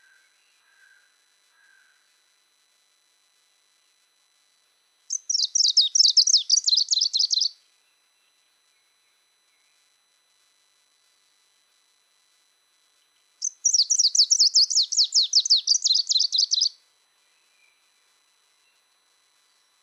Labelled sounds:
Greenish Warbler (Phylloscopus trochiloides)
- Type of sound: song